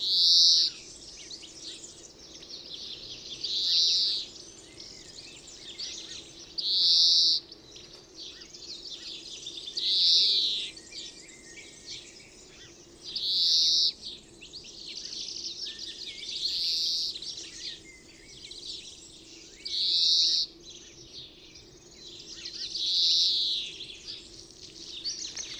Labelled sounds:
European Greenfinch (Chloris chloris)
- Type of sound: song